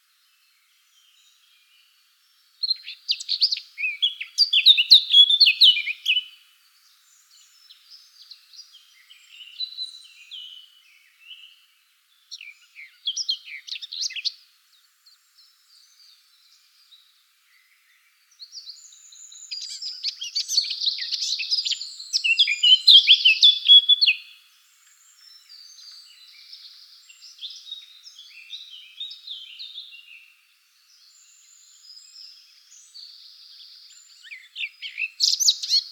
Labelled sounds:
Eurasian Blackcap (Sylvia atricapilla)
- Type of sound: song